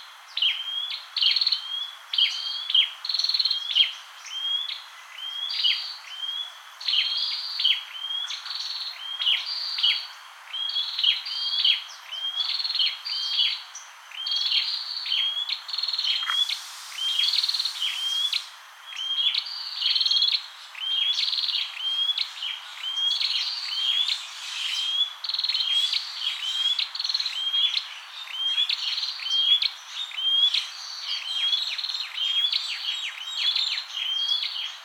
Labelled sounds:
Ashy Tailorbird (Orthotomus ruficeps)
- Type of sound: song